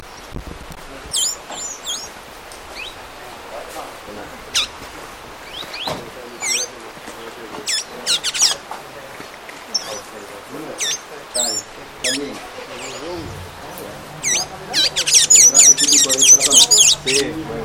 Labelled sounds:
Blue-grey Tanager (Thraupis episcopus)
- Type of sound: call, song
- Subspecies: quaesita
- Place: Refugio de Vida Silvestre, Laquipampa, Peru
- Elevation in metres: 950
- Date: 2014-05-13 09:30
- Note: Calling and singing at one of the small roadside villages below the reserve